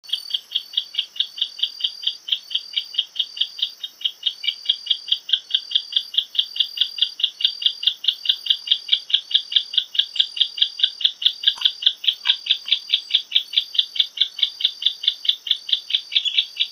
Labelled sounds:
Mouse-colored Tapaculo (Scytalopus speluncae)
- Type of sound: song
- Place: São Francisco de Paula, FLONA, Rio Grande do Sul, Brazil
- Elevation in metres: 900
- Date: 2018-03-05 18:15